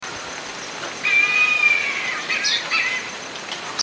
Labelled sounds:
White-tailed Hawk (Geranoaetus albicaudatus)
- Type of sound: song
- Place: Viçosa, Minas Gerais, Brazil
- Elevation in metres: 800
- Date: 2012-09-26 09:00